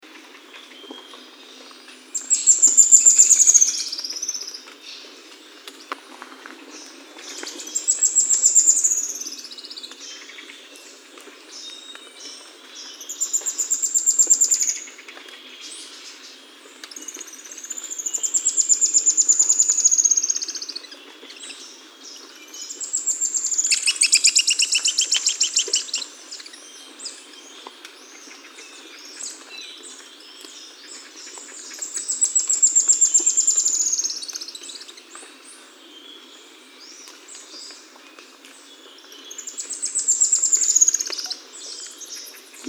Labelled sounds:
Red-faced Spinetail (Cranioleuca erythrops)
- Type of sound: call
- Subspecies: griseigularis
- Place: Cali, Valle del Cauca, Colombia
- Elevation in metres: 2000
- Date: 2017-09-16 07:32
- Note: Some fft filtering performed. Habitat semi-open farmland at edge of reasonable hill forest. Two or three birds slowly making their way through mid-canopy